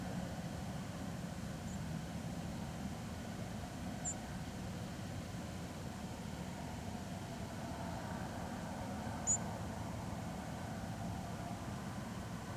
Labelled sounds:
European Robin (Erithacus rubecula)
- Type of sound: call, flight call, nocturnal flight call
- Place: Gengenbach, Ortenaukreis, Baden-Württemberg, Germany
- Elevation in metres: 180
- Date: 2018-09-09 02:05